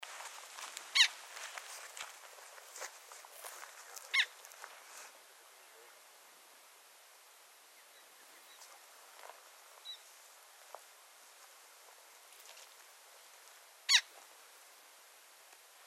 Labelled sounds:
Stresemann's Bushcrow (Zavattariornis stresemanni)
- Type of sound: flight call
- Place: Borena, Oromia, Ethiopia
- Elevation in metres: 1500
- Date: 2015-01-17 17:25